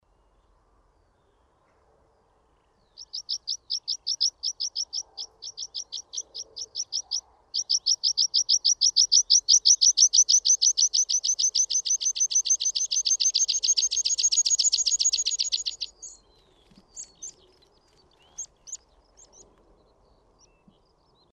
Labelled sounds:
Meadow Pipit (Anthus pratensis)
- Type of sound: song
- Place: Höganäs, Skåne län, Sweden
- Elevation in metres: 0
- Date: 2016-05-02 10:00